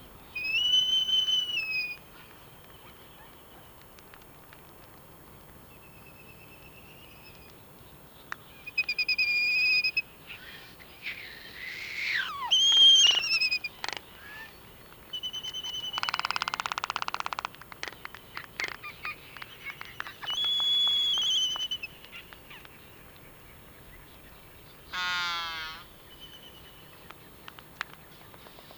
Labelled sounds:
Laysan Albatross (Phoebastria immutabilis)
- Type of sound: call, song
- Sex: female, male
- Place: Sand Island, Midway Atoll, United States
- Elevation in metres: 10
- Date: 1997-12-22 05:00
- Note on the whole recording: Pair of laysans dancing to be joined by a third they then change partners ... parabolic ... unfiltered ... overmodulated in parts